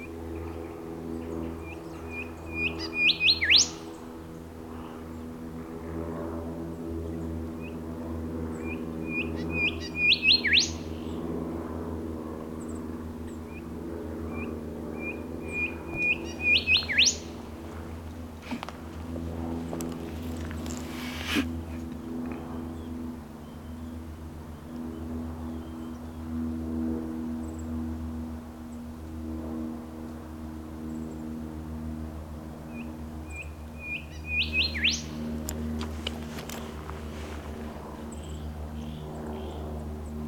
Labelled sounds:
Crested Shriketit (Falcunculus frontatus)
- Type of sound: call